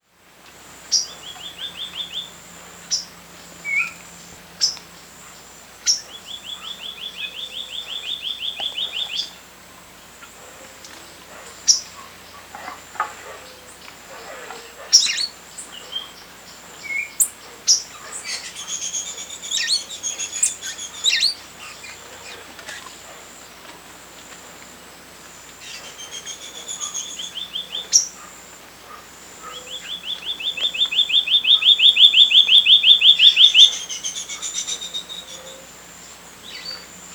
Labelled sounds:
Scrub Greenlet (Hylophilus flavipes)
- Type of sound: song
- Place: Finca La Bretaña, Vereda Guaracuara, San Luis de Palenque, Casanare, Colombia
- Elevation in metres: 190
- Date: 2012-07-07 06:30